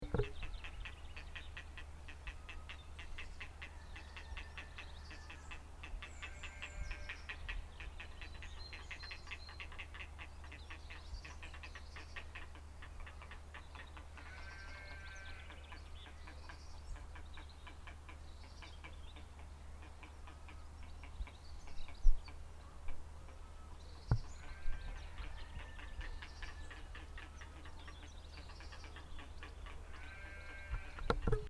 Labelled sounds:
Grey Heron (Ardea cinerea)
- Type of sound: call
- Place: Great Britain (near Bowston), Cumbria, England, United Kingdom
- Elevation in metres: 70
- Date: 2019-04-20 17:00